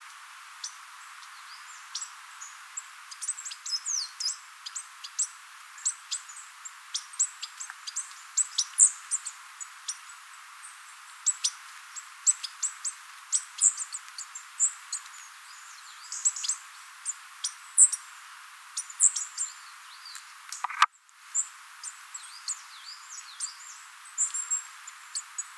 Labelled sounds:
Marsh Tit (Poecile palustris)
- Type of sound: call
- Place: Augsburg, Siebentischwald, east of past Behringer Hof, Germany
- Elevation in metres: 500
- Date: 2014-08-02 09:00